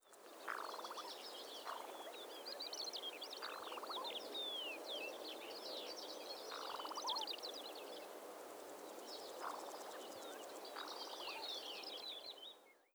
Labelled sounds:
Black-bellied Sandgrouse (Pterocles orientalis)
- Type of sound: flight call
- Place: Tierra de Peñaranda (near Villar de Gallimazo), Salamanca, Castile and León, Spain
- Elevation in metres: 850
- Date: 2023-06-13 11:52